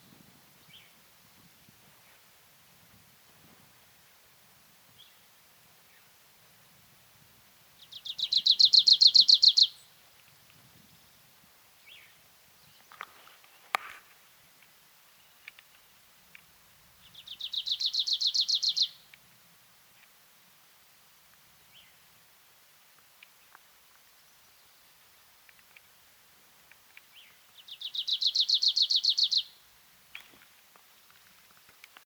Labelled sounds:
Grace's Warbler (Setophaga graciae)
- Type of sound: song